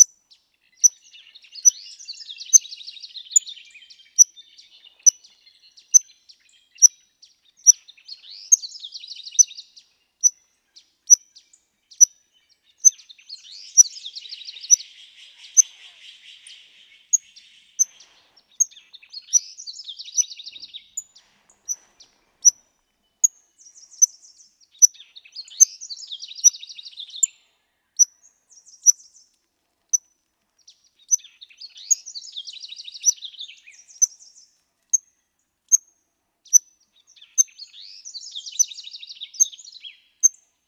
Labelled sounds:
Blue-throated Mountaingem (Lampornis clemenciae)
- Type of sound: song